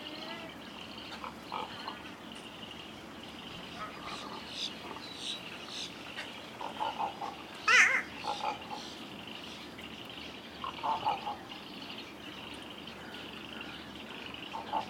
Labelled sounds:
Fish Crow (Corvus ossifragus)
- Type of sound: call